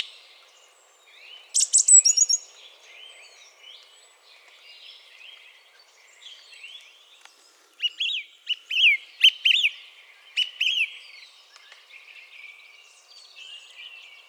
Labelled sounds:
Song Thrush (Turdus philomelos)
- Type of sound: song